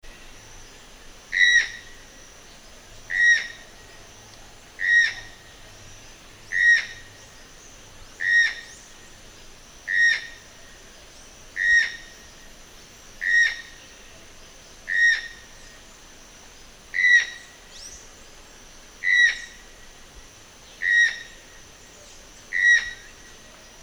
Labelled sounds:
Channel-billed Toucan (Ramphastos vitellinus)
- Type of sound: song
- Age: adult
- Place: Reserva Ecológica dos Petroleiros, Tinguá, Nova Iguaçu, RJ, Brazil
- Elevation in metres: 120
- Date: 2017-08-26 17:00